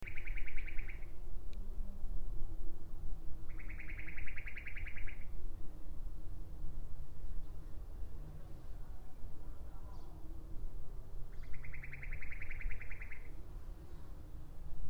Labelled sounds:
Eastern Rock Nuthatch (Sitta tephronota)
- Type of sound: call
- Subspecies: dresseri
- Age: adult
- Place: Fars Province, Iran
- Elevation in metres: 1700
- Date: 2019-04-20 10:15
- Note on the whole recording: Recording not modified. Both individuals of a pair frequently called when approaching the (clearly occupied) nest. As both recordings differ, it might be that the different calls are from different sexes (but I couldn't tell). Nest placed right in the centre of the top of the tomb of King Artaxerxes III, Persepolis. Habitat low rocky hills